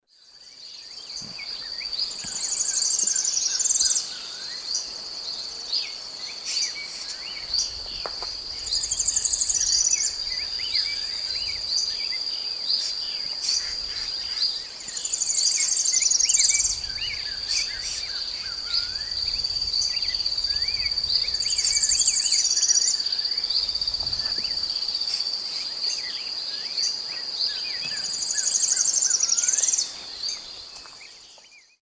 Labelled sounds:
Tropical Parula (Setophaga pitiayumi)
- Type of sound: song
- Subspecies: pacifica
- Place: Loja: Macará-Zapotillo road, Ecuador
- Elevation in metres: 600